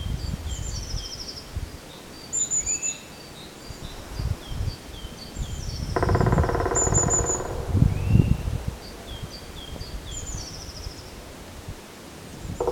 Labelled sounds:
Black Woodpecker (Dryocopus martius)